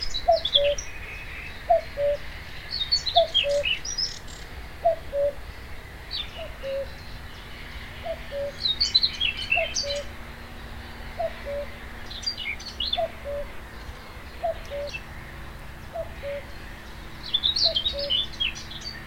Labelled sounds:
Common Cuckoo (Cuculus canorus)
- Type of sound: song
- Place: Krčmaň, Olomouc, Olomoucký kraj, Czech Republic
- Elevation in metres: 200
- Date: 2019-05-11 07:00